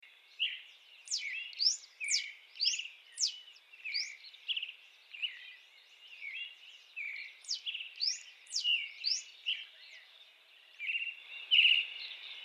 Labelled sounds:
Blue-and-yellow Tanager (Rauenia bonariensis)
- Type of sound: dawn song
- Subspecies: composita
- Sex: male
- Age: adult
- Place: Reserva Paraba Frente Roja (Armonia), Departamento de Cochabamba, Bolivia
- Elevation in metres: 1500
- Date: 2021-11-21 05:04
- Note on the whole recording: dawn song; not seen; good songs, louder after interval shortened at 1:37, but loud overlay of other species much of the time